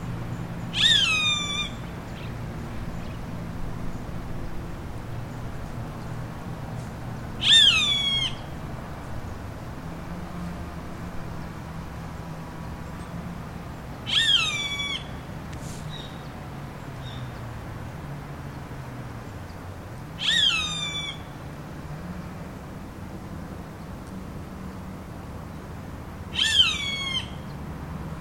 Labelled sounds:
Roadside Hawk (Rupornis magnirostris)
- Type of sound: call
- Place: BUS - (0931) (near Punta del Este), Maldonado, Maldonado Department, Uruguay
- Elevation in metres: 10
- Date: 2015-06-12 14:35
- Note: No modification. The coordinates are not exact but the recording was made at the estuary of the Arroyo Maldonado